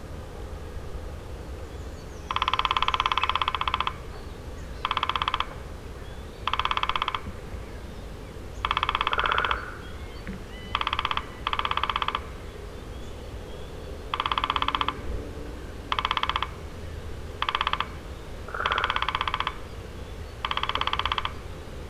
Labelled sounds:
Lesser Spotted Woodpecker (Dryobates minor)
- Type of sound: drumming